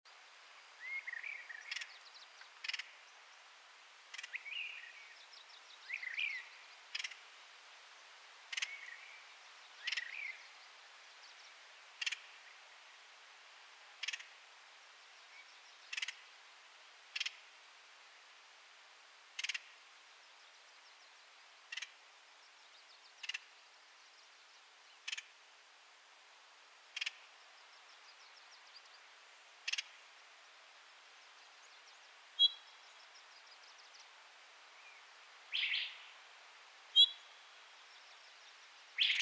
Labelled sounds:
Hooded Oriole (Icterus cucullatus)
- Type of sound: call
- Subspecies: nelsoni
- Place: Portal, Arizona, United States
- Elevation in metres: 1400
- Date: 2013-05-22 04:54